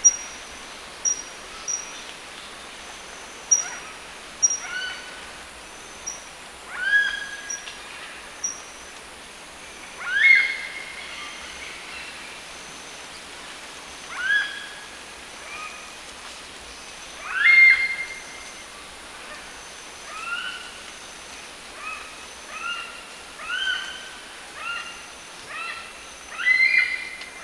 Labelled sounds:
Tickell's Brown Hornbill (Anorrhinus tickelli)
- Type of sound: call